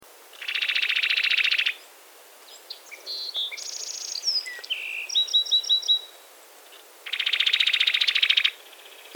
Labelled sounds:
Juniper Titmouse (Baeolophus ridgwayi)
- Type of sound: song
- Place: Hovenweep Canyon, Montezuma County, Colorado, United States
- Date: 2007-04-14 08:00